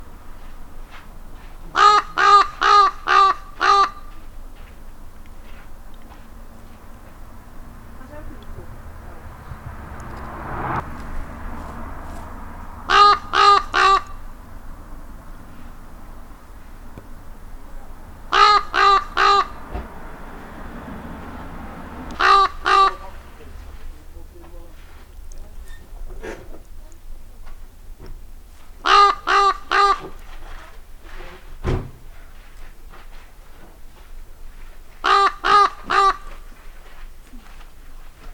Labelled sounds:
Northern Raven (Corvus corax)
- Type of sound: call
- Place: Isla de la Gomera (near Alajeró), Santa Cruz de Tenerife, Canarias, Spain
- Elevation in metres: 1400
- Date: 2017-01-17 16:00